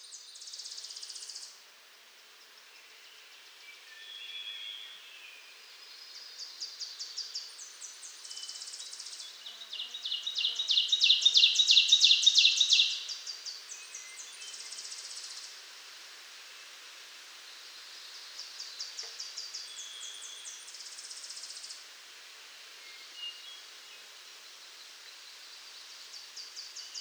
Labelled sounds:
Ovenbird (Seiurus aurocapilla)
- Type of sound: song